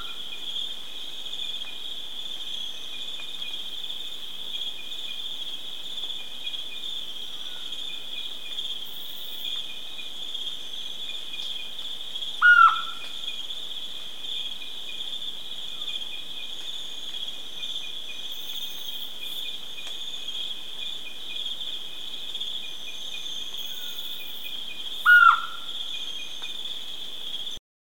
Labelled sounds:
Sao Tome Scops Owl (Otus hartlaubi)